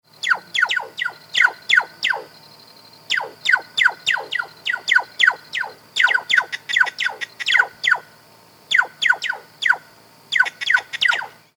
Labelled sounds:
Plush-crested Jay (Cyanocorax chrysops)
- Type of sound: song
- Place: Retiro Sapucai-Estero Guayaqui, Caaguazu, Paraguay
- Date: 2002-11-22